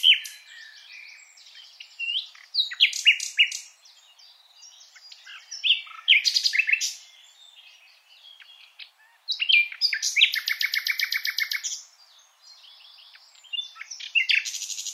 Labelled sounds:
Common Nightingale (Luscinia megarhynchos)
- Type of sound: song